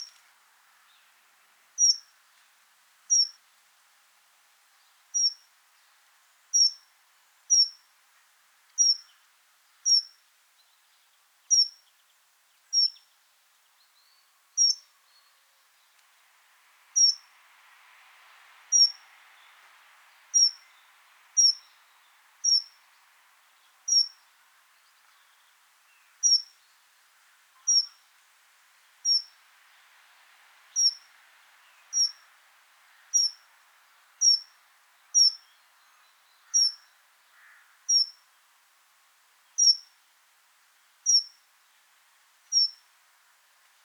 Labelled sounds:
Dunnock (Prunella modularis)
- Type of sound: call